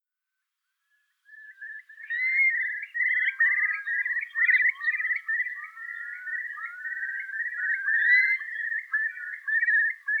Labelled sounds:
Eurasian Curlew (Numenius arquata)
- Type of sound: call, song
- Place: Ellewicker Feld, Vreden, Nordrhein-Westfalen, Germany
- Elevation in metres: 40
- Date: 2015-05-15 15:40